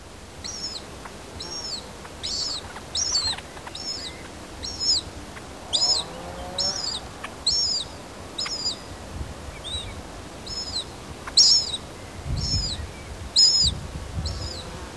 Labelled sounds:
Montagu's Harrier (Circus pygargus)
- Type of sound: flight call
- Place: Monte Labbro, Arcidosso, Grosseto, Italy
- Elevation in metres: 800
- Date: 2005-05-01
- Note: A pair is flying on the breeding ground. Note the whistling calls (female) and the soft 'kuk' calls (male)